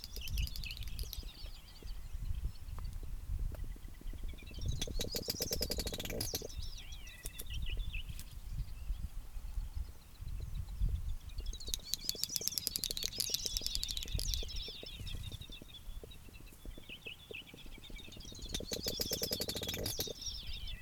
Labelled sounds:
Great Snipe (Gallinago media)
- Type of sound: song